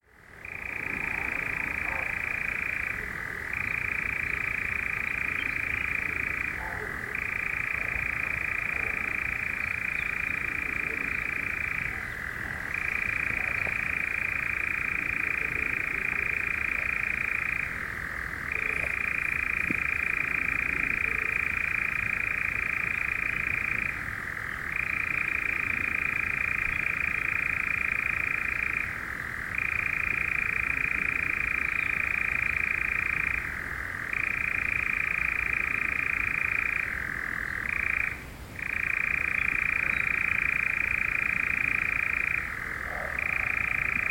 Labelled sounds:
European Nightjar (Caprimulgus europaeus)
- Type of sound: song
- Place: Berlin, Berlin, Germany
- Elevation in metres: 70
- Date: 2013-05-01 00:00